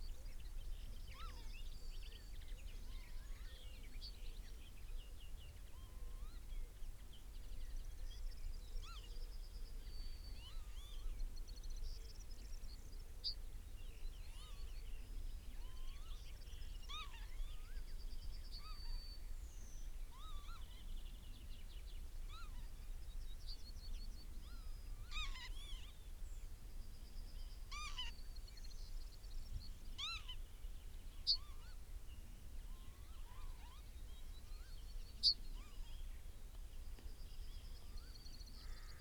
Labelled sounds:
Northern Lapwing (Vanellus vanellus)
- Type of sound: call